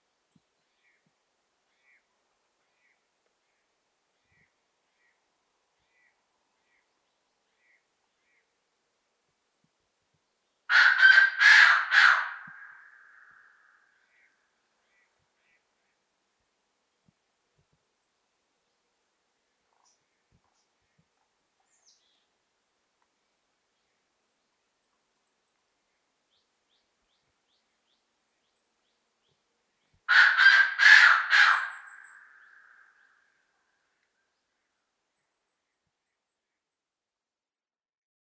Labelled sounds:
Koklass Pheasant (Pucrasia macrolopha)